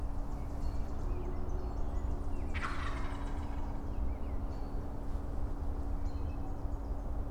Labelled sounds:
Wild Turkey (Meleagris gallopavo)
- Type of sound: song
- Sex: male
- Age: adult
- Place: Windsor, Essex County, Ontario, Canada
- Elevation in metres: 180
- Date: 2023-05-17 11:19